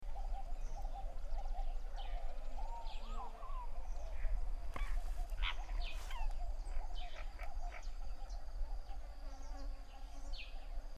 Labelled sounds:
Bruce's Green Pigeon (Treron waalia)
- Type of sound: song
- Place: Niwadji, Extreme North, Cameroon
- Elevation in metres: 300
- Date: 1997-11-20 06:00